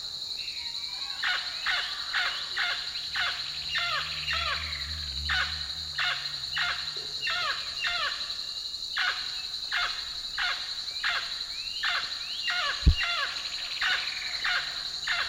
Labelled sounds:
Southern Mealy Amazon (Amazona farinosa)